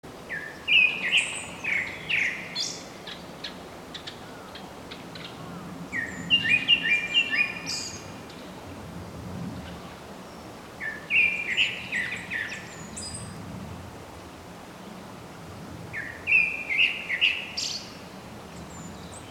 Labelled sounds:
Grey-backed Thrush (Turdus hortulorum)
- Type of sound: song
- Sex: male
- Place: Mikhaylovskiy rayon, Primorskiy kray, Russian Federation
- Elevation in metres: 260
- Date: 2015-04-27 08:00